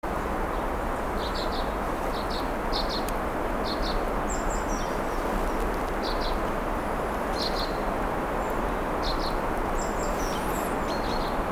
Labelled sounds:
Arctic Redpoll (Acanthis hornemanni)
- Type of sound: flight call
- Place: Cheboksary, gorod Cheboksary, Chuvashia, Russian Federation
- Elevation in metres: 150
- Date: 2014-01-10 12:30